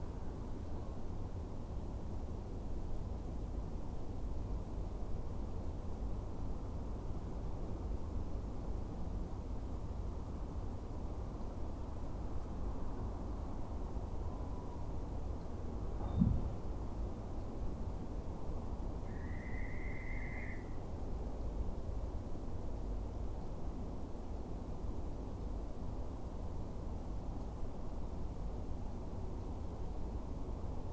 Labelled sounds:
Western Barn Owl (Tyto alba)
- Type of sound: nocturnal flight call